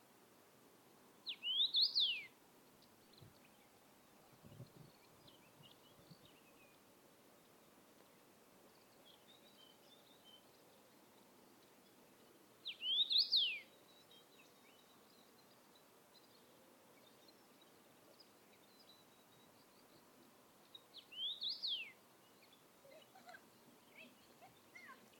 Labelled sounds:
Common Rosefinch (Carpodacus erythrinus)
- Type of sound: song
- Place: Gmina Podegrodzie (near Podegrodzie), nowosądecki, Lesser Poland Voivodeship, Poland
- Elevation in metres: 300
- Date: 2022-05-29 17:00